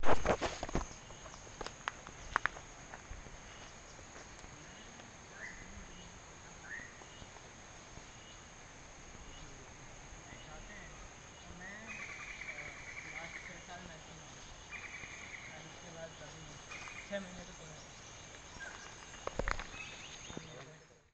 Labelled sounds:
White-bellied Woodpecker (Dryocopus javensis)
- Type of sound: call
- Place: Mainapi Waterfalls, Netravali Wildlife Sanctuary, Goa, India
- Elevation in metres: 700
- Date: 2013-09-01 05:00
- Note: On the way to Mainapi Waterfalls. Dense Vegetation, Sunny Day